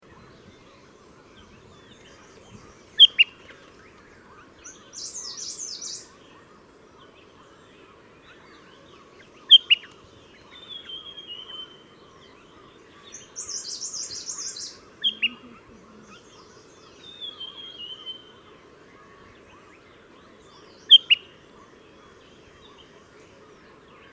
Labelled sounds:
Striated Bulbul (Alcurus striatus)
- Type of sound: call
- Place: Lama Camp, near Eaglenest WLS, Arunachal Pradesh, India
- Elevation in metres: 2400
- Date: 2019-04-22 05:00